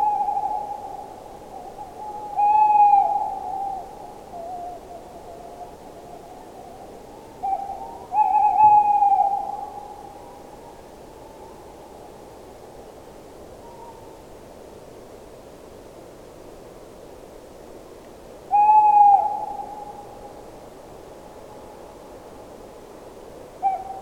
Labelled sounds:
Tawny Owl (Strix aluco)